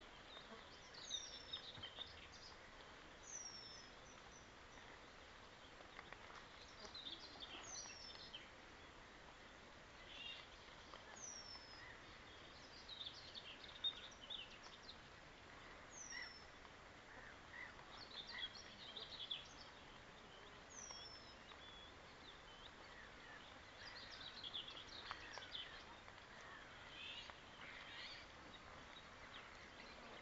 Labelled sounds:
Eurasian Penduline Tit (Remiz pendulinus)
- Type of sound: call, song
- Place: Alatyr, Russian Federation
- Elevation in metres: 80
- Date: 2013-06-08 08:30